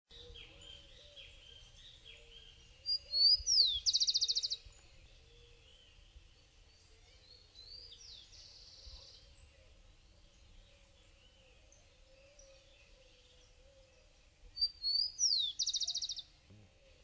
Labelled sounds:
Rufous-collared Sparrow (Zonotrichia capensis)
- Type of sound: song
- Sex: male
- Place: Estancia La Candelaria, Buenos Aires, Argentina
- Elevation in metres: 30
- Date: 1978-10-23 12:00
- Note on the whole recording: Songs a territorial male sparrow in early spring. Songs of a second male in the background